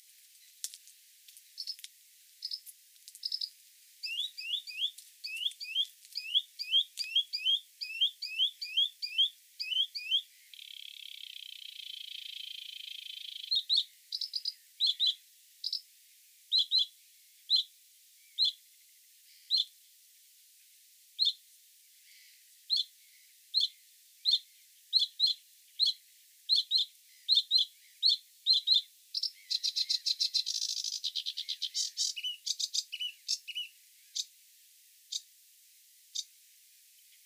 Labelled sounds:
Marsh Warbler (Acrocephalus palustris)
- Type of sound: song
- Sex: male
- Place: Eelderwolde, Tynaarlo, Drenthe, Netherlands
- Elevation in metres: 0
- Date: 2016-05-23 01:13